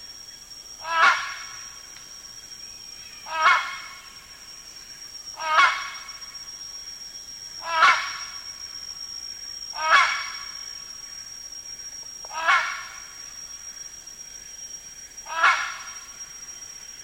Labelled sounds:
Rhinoceros Hornbill (Buceros rhinoceros)
- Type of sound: call